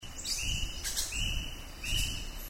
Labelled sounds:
Yellow-cheeked Lorikeet (Saudareos meyeri)
- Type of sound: flight call
- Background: Rusty-breasted Cuckoo (partial song)
- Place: Sulawesi, Lore Lindu, Danau Tambing, Indonesia
- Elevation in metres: 1750
- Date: 2011-08-11 11:00